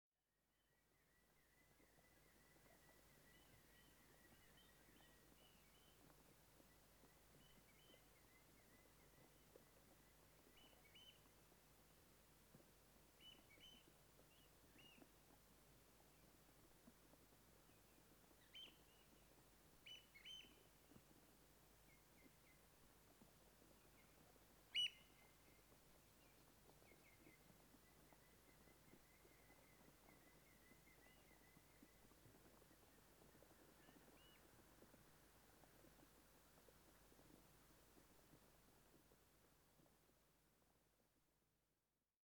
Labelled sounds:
Eurasian Oystercatcher (Haematopus ostralegus)
- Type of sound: nocturnal flight call
- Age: adult
- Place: Rùm, Highland Council, Scotland, United Kingdom
- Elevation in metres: 10
- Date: 2022-04-16 02:44